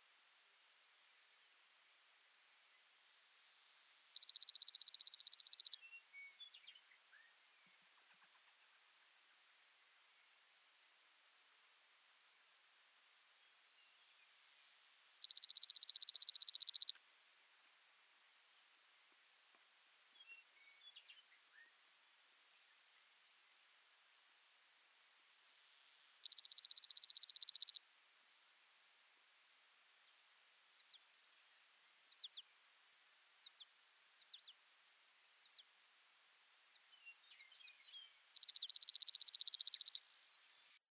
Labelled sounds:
Brewer's Sparrow (Spizella breweri)
- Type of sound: song